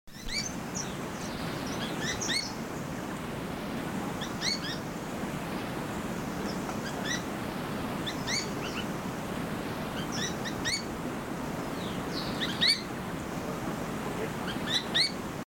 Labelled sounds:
Azara's Spinetail (Synallaxis azarae)
- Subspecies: urubambae
- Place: Cuzco: above Cuzco town, Peru
- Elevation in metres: 3000